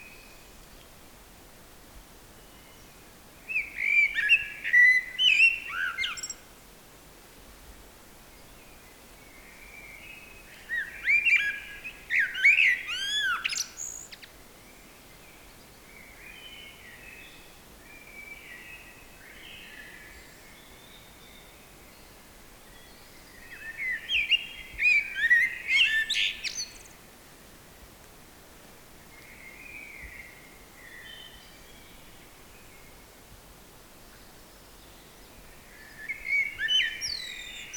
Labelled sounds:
Common Blackbird (Turdus merula)
- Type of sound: song